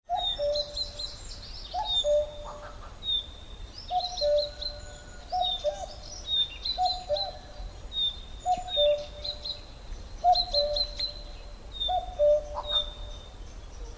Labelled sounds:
Common Cuckoo (Cuculus canorus)
- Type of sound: call, song
- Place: Donões, Montalegre, Vila Real, Portugal
- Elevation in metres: 950
- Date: 2019-06-15 08:07